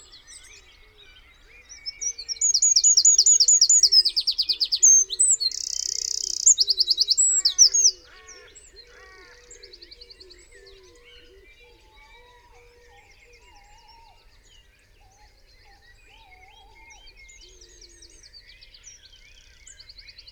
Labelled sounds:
Eurasian Wren (Troglodytes troglodytes)
- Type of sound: song
- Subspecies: troglodytes
- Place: Great Britain (near Helperthorpe), North Yorkshire, England, United Kingdom
- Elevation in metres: 80
- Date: 2019-03-23 05:40